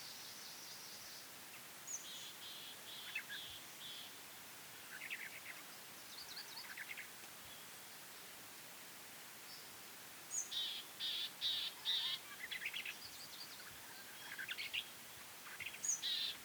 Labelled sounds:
Manchurian Bush Warbler (Horornis canturians)
- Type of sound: subsong